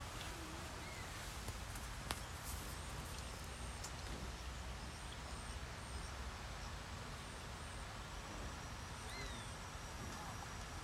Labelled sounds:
Crested Honey Buzzard (Pernis ptilorhynchus)
- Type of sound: call
- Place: XTBG, Xishuangbanna, Yunnan, China
- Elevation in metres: 600
- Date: 2021-12-09 14:28